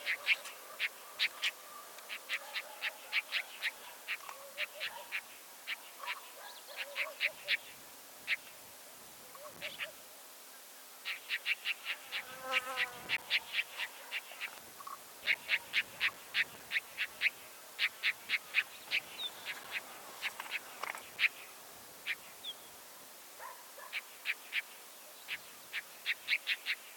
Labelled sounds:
White-crowned Wheatear (Oenanthe leucopyga)
- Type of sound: alarm call, call
- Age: adult
- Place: Dahab, South Sinai Governorate, Egypt
- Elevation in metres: 180
- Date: 2024-04-02 05:53
- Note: calling near the nest